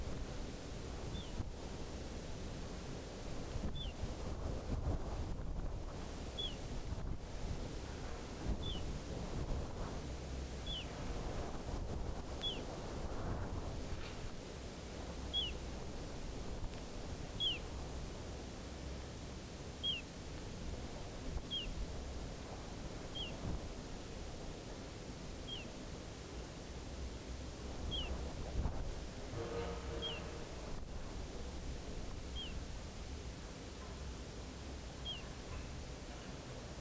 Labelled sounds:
Little Ringed Plover (Charadrius dubius)
- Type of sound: nocturnal flight call
- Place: Arrondissement de Dijon (near Busserotte-et-Montenaille), Côte-d'Or, Bourgogne-Franche-Comté, France
- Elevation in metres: 480
- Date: 2023-08-05 02:00